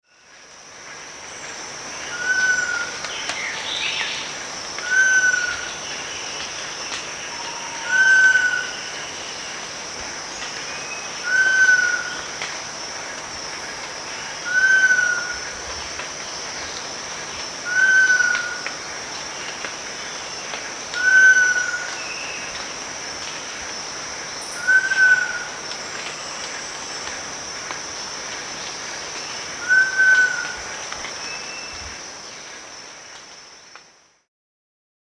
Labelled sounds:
Giant Pitta (Hydrornis caeruleus)
- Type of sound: song
- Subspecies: hosei
- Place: Malaysia Malua Forest Reserve, Sabah, Borneo, Malaysia
- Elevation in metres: 240